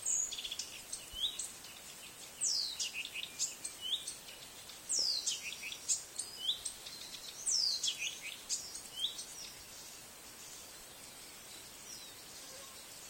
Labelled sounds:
Blyth's Reed Warbler (Acrocephalus dumetorum)
- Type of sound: song